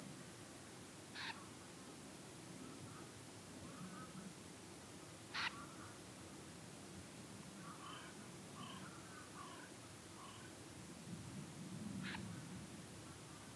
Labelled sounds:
Common Snipe (Gallinago gallinago)
- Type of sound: flight call
- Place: Kalmthout, Antwerpen, Vlaanderen, Belgium
- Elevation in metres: 20
- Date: 2020-10-19 02:00